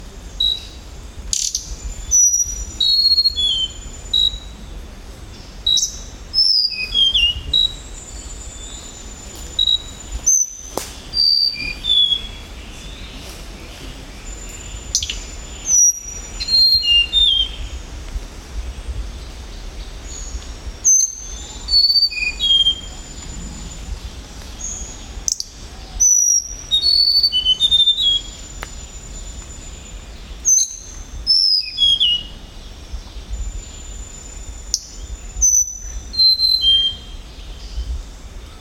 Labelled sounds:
Grey-chested Jungle Flycatcher (Cyornis umbratilis)
- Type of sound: song
- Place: Panti Bird Sanctuary, Johor, Malaysia
- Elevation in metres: 10
- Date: 2022-06-03 08:09